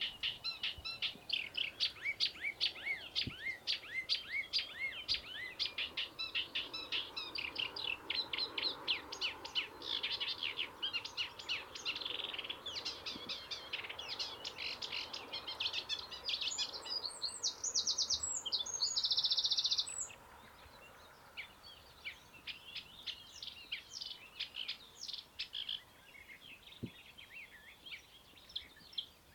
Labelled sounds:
Marsh Warbler (Acrocephalus palustris)
- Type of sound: song